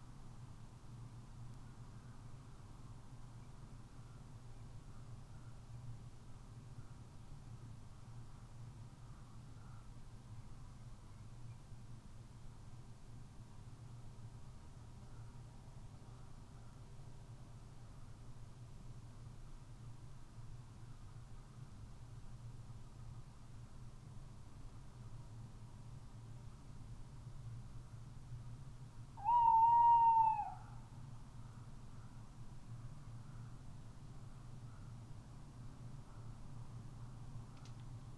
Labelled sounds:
Tawny Owl (Strix aluco)
- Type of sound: call